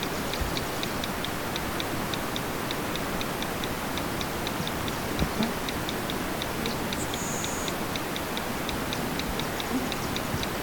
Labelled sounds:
Yellow Rail (Coturnicops noveboracensis)
- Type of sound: Song
- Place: Manitoba, Douglas marsh, Canada
- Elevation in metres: 370
- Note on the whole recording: "tik-tik....tik-tik-tik" repeated